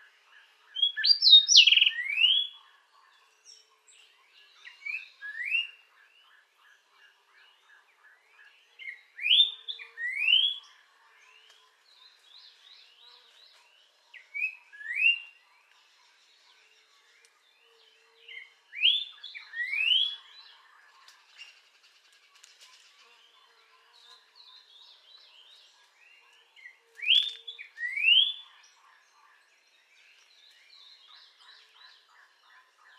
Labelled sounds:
Cinnamon-bellied Saltator (Saltator grandis)